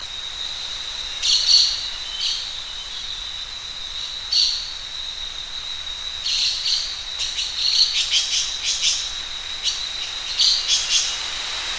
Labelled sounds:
Golden-winged Parakeet (Brotogeris chrysoptera)
- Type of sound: call
- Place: Cerro Humo, Sucre 600 -, Venezuela
- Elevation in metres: 900
- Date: 2003-07-30 06:15